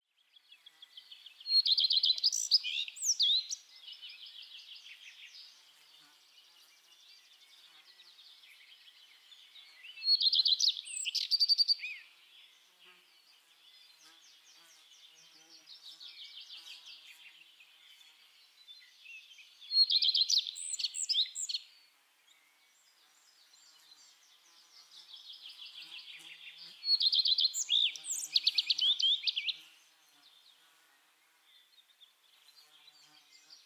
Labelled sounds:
Common Redstart (Phoenicurus phoenicurus)
- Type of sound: song
- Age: adult
- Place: Snieznik Massif, Kłodzko County, Lower Silesian Voivodeship, Poland
- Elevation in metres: 1200
- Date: 2023-06-22 10:50
- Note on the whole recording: spruce forest, a lot of dead trees, such as XC812465